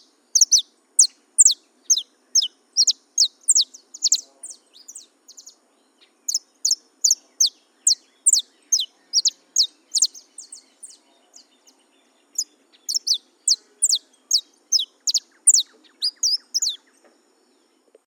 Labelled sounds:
Saffron Finch (Sicalis flaveola)
- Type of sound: dawn song